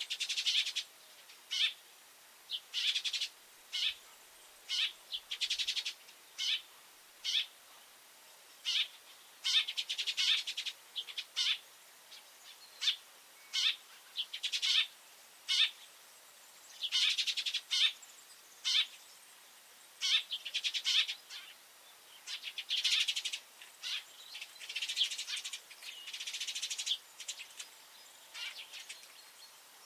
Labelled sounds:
Eurasian Tree Sparrow (Passer montanus)
- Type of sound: song